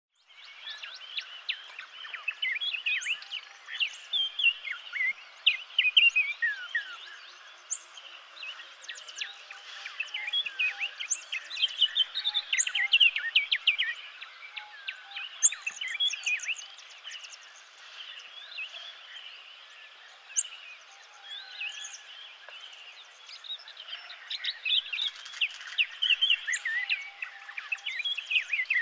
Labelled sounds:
Moustached Grass Warbler (Melocichla mentalis)